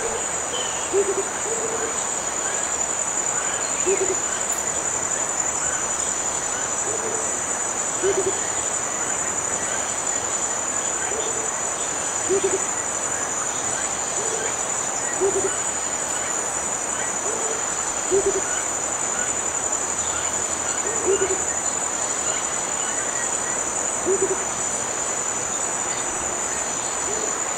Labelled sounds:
Rufous Motmot (Baryphthengus martii)
- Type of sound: song